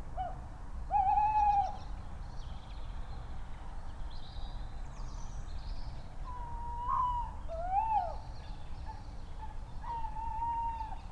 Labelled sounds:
Tawny Owl (Strix aluco)